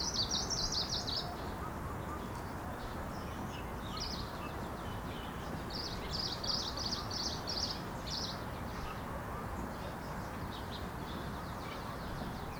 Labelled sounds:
Two-barred Warbler (Phylloscopus plumbeitarsus)